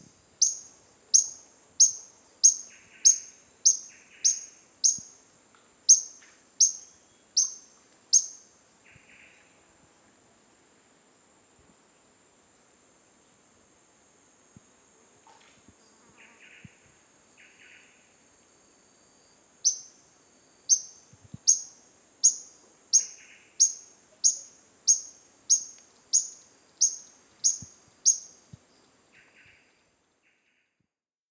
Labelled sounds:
Spotted Tody-Flycatcher (Todirostrum maculatum)
- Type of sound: call, song
- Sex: male
- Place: Reserva Natural Palmarí, Rio Javarí, AM, Brazil
- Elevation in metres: 80
- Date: 2018-08-17 11:00